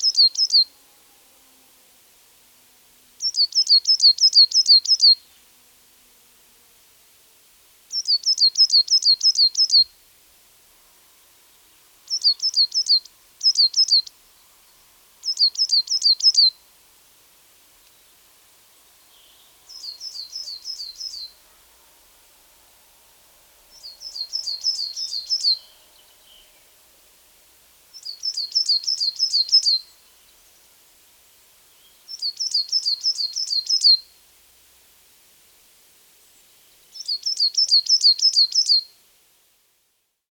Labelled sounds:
Coal Tit (Periparus ater)
- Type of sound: song